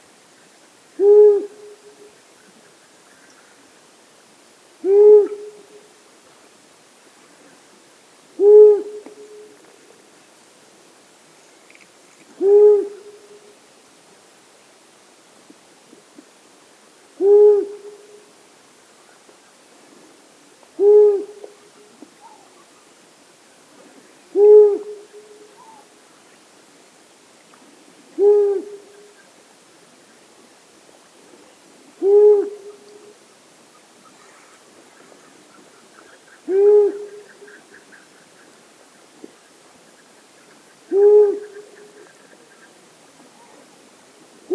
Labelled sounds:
Long-eared Owl (Asio otus)
- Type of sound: song
- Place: Roza Recreation area, Yakima Canyon, Kittitas County, Washington, United States
- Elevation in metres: 380
- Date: 2020-03-01 05:30